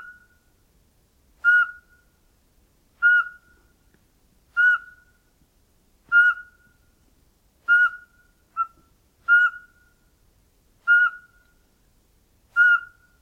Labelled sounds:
Eurasian Pygmy Owl (Glaucidium passerinum)